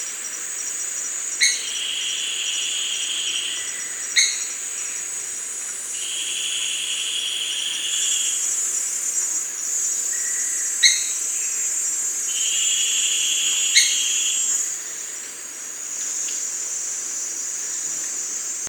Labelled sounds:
White-bellied Tody-Tyrant (Hemitriccus griseipectus)
- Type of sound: call